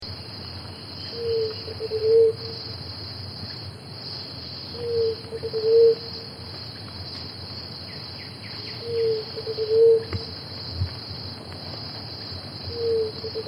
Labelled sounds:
Yungas Dove (Leptotila megalura)
- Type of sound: song
- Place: Cañon Verde, Chuquisaca, Bolivia
- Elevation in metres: 1150
- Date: 1992-03-15